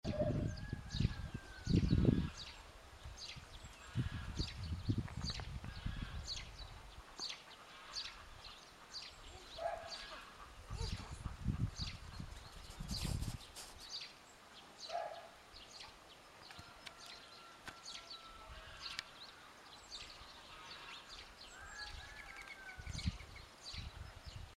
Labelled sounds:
House Sparrow (Passer domesticus)
- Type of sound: song
- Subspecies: domesticus
- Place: Toky, Pidvolochys'kyi district, Ternopil's'ka oblast, Ukraine
- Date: 2018-03-22 12:11